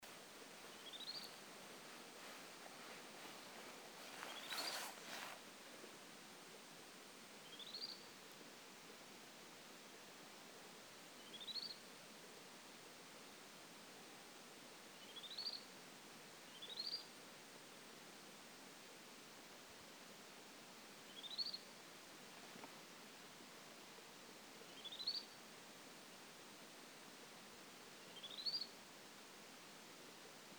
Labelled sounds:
Perija Thistletail (Asthenes perijana)
- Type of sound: song
- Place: Sabana Rubia, Perijá, mpio. Manaure, depto. Cesar, Colombia
- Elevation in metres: 3010
- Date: 2016-05-11 06:00